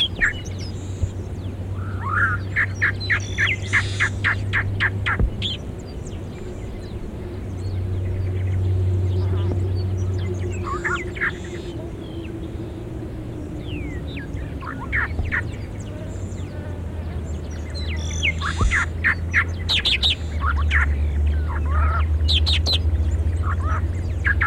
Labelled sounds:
Long-tailed Mockingbird (Mimus longicaudatus)
- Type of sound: song